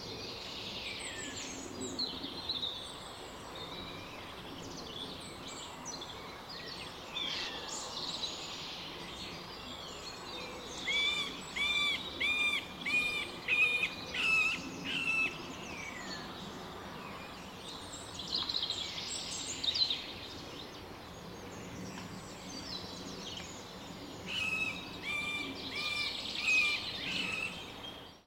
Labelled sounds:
Middle Spotted Woodpecker (Dendrocoptes medius)
- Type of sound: song